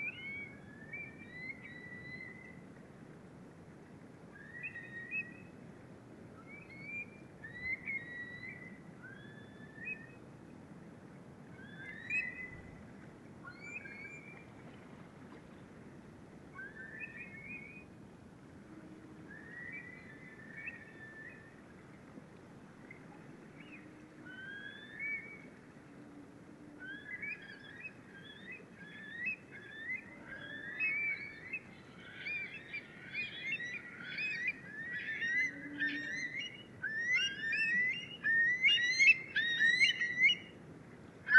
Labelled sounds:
Eurasian Curlew (Numenius arquata)
- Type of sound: nocturnal flight call